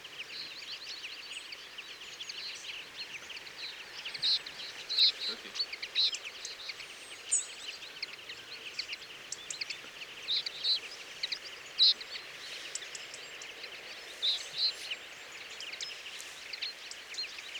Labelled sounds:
Common Reed Bunting (Emberiza schoeniclus)
- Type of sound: flight call
- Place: Carolles, Manche, Normandie, France
- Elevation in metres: 40
- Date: 2021-10-23 09:00